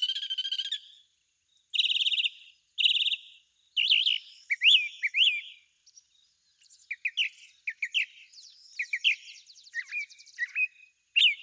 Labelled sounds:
Northern Mockingbird (Mimus polyglottos)
- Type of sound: song